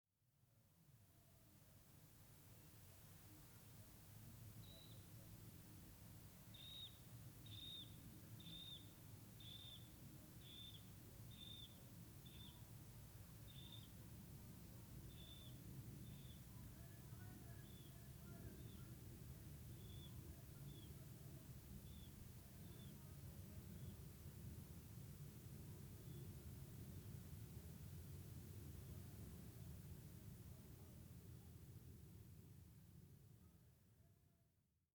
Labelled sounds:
Dunlin (Calidris alpina)
- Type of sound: nocturnal flight call
- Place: Rùm, Highland Council, Scotland, United Kingdom
- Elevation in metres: 10
- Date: 2021-08-27 23:05